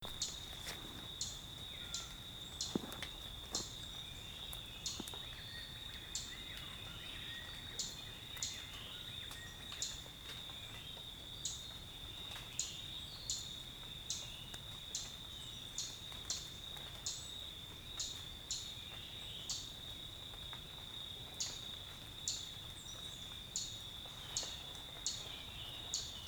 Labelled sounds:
Canada Warbler (Cardellina canadensis)
- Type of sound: call
- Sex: male
- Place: Reserva La Montaña Aula Manzanillo, Colombia
- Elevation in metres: 2100
- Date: 2017-10-30 06:00
- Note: Macho forrajeando cerca a quebrada